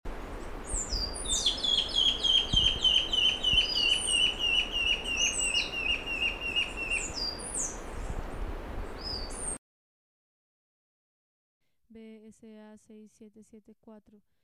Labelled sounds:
Strong-billed Woodcreeper (Xiphocolaptes promeropirhynchus)
- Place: Parque Regional Ucumarí, Colombia
- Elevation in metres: 2250
- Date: 2001-07-11